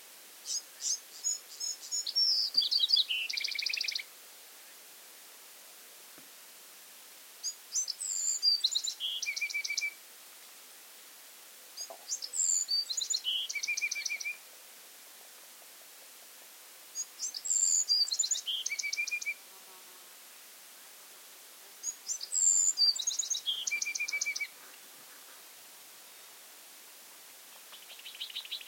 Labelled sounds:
Bewick's Wren (Thryomanes bewickii)